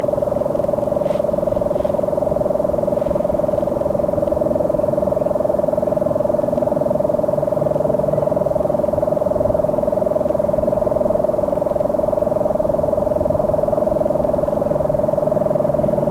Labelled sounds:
Lesser Nighthawk (Chordeiles acutipennis)
- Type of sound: call
- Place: San Gabriel River, Duarte, Los Angeles County, California, United States
- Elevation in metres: 200
- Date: 2014-05-01 20:28